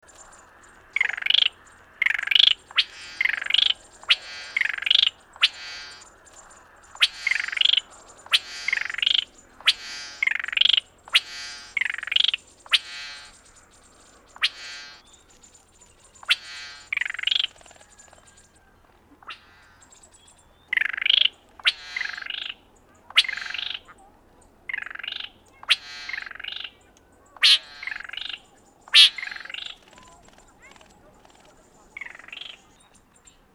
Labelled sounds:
Red-naped Bushshrike (Laniarius ruficeps)
- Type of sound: song
- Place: Negele - Filtu Road, 32 km east of Negele, Ethiopia
- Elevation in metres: 1200
- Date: 2015-01-04 11:50
- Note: natural vocalization; song duet from a pair of birds moving through the top of a large bush in dense thornscrub